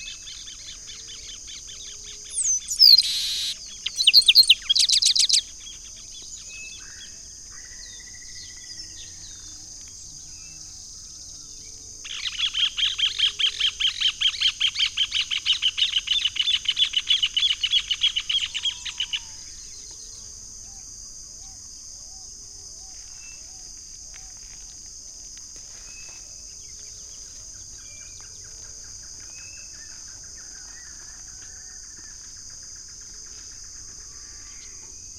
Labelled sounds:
Chestnut-capped Blackbird (Chrysomus ruficapillus)
- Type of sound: song